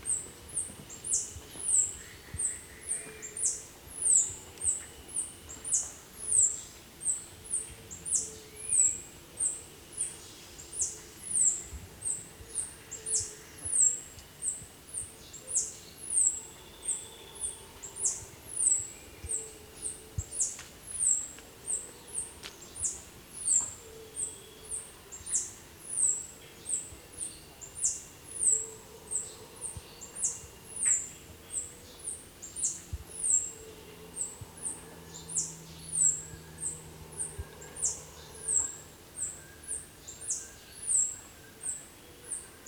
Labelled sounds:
Sierra Nevada Brushfinch (Arremon basilicus)
- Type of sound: song